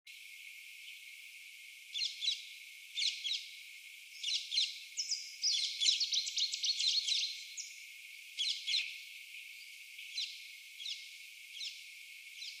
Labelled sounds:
Rose-ringed Parakeet (Psittacula krameri)
- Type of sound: flight call
- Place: parque del alamillo, sevilla, andalucía, Spain
- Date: 2015-10-06